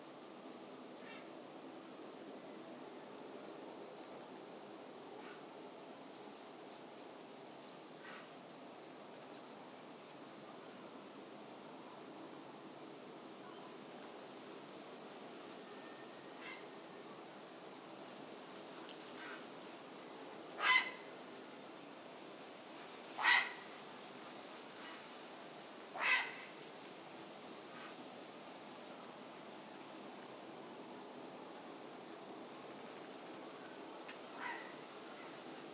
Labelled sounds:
Grey Heron (Ardea cinerea)
- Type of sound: call, flight call
- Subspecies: cinerea
- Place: Knott End-on-Sea, Fylde, Lancashire, England, United Kingdom
- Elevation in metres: 0
- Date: 2019-07-07 04:06